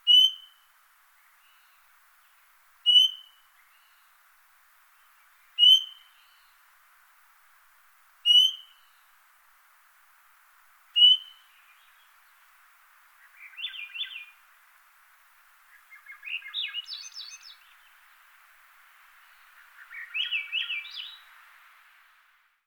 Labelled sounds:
Swainson's Thrush (Catharus ustulatus)
- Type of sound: call